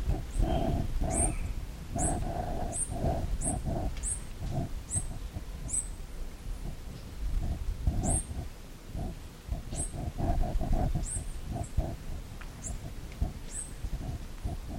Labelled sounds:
Common Bush Tanager (Chlorospingus flavopectus)
- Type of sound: call